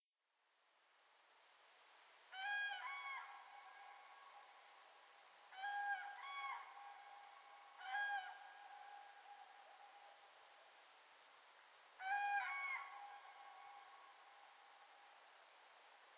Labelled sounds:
Common Crane (Grus grus)
- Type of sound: dawn song, flight call
- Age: adult
- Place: Greifswald, Mecklenburg-Vorpommern, Germany
- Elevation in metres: 10
- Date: 2021-01-01 09:30
- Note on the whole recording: recorded with phone. Beautiful echo because of the mist and the U shaped forest around the field. 2 Adults & 1 second year bird